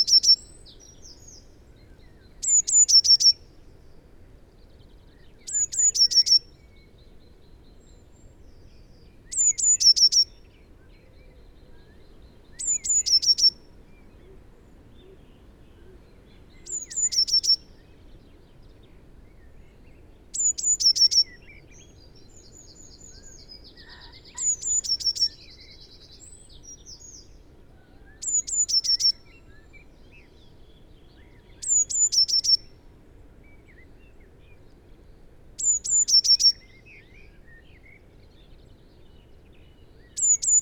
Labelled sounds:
Eurasian Blue Tit (Cyanistes caeruleus)
- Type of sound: song